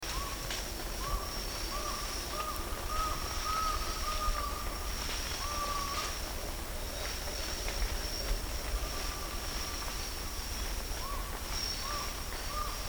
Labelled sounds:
Collared Forest Falcon (Micrastur semitorquatus)
- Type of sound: song
- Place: Mato Grosso; Rio Cristalino, near Cristalino Jungle Lodge, from the tower, Brazil
- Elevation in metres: 240
- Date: 2004-04-20